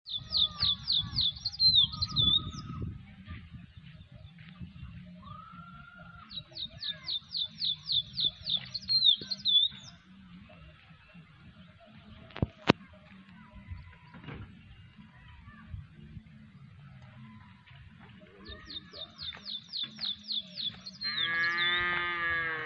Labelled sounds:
Southern Grosbeak-Canary (Crithagra buchanani)
- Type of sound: song
- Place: Mandegee farm, oloitoktok, Kenya
- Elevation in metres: 1500
- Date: 2020-08-13 8:26
- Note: singing on top of a eurphobia tree